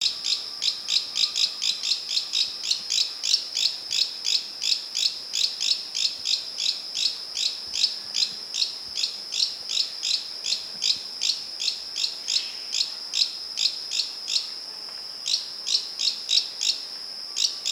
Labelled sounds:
Rufous-bellied Antwren (Isleria guttata)
- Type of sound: call
- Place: Sistemas de Trilhas do PPBio, Parque Nacional do Viruá, Caracaraí, Roraima, Brazil
- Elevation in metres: 80
- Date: 2018-03-16 07:30